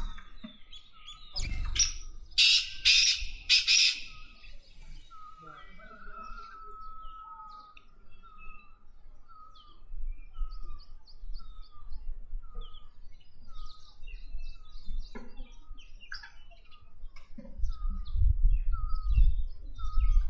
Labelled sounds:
Black Francolin (Francolinus francolinus)
- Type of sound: call